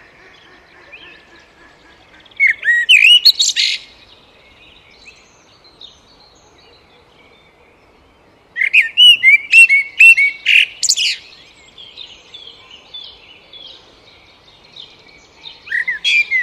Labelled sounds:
Common Blackbird (Turdus merula)
- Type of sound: song